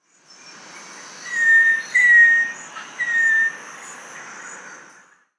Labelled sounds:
Mangrove Robin (Peneothello pulverulenta)
- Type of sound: song
- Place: Cairns North, Cairns Regional, Queensland, Australia
- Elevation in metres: 0
- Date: 2017-01-22 07:00